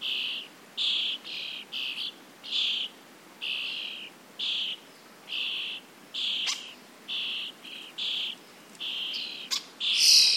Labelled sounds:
Spotless Starling (Sturnus unicolor)
- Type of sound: begging call